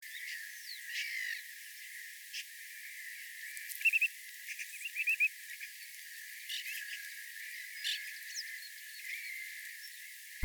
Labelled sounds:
Terek Sandpiper (Xenus cinereus)
- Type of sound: flight call
- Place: Alatyr, Russian Federation
- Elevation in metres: 80
- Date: 2014-06-19 20:00